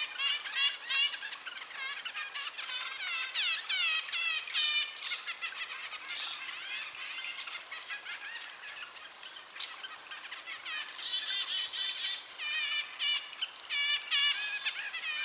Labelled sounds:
Red-breasted Nuthatch (Sitta canadensis)
- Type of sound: call